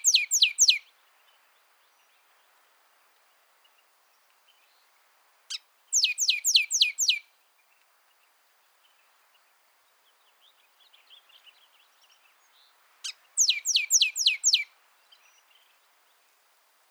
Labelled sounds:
Canyon Towhee (Melozone fusca)
- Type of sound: song